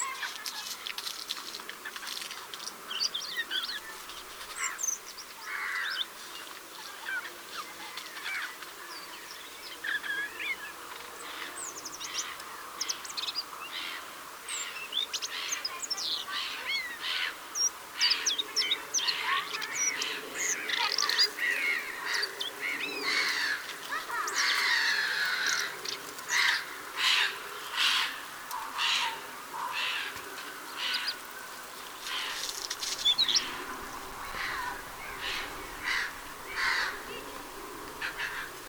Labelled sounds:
Black Redstart (Phoenicurus ochruros)
- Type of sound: subsong